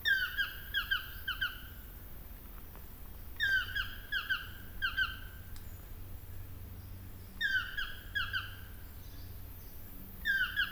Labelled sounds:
Yellow-throated Toucan (Ramphastos ambiguus)
- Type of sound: song